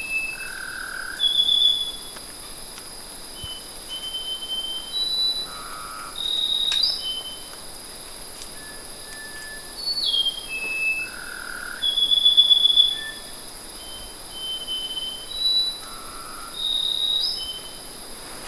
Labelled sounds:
Chestnut-breasted Wren (Cyphorhinus thoracicus)
- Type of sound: song